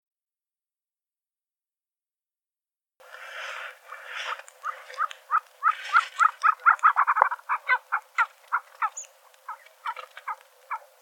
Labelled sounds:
Tibetan Snowcock (Tetraogallus tibetanus)
- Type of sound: call, song
- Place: Manang (near Ngawal), Gandaki, Western Development Region, Nepal
- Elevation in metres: 4300
- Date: 2019-04-21 15:00